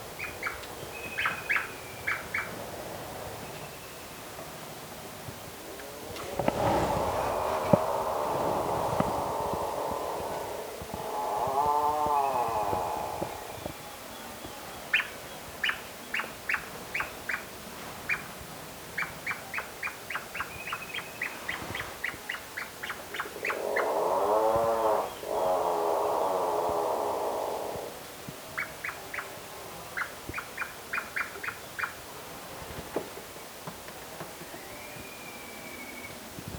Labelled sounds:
Atlantic Puffin (Fratercula arctica)
- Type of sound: begging call, call
- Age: juvenile
- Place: Höfn, Iceland
- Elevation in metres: 0
- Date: 2018-08-04 22:00